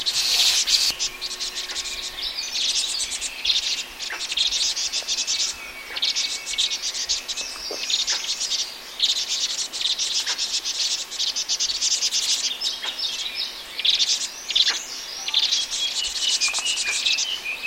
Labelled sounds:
Ashy-throated Parrotbill (Sinosuthora alphonsiana)
- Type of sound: call
- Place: Longcanggou, Yingjing, Sichuan, China
- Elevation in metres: 1800
- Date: 2015-06-11 08:30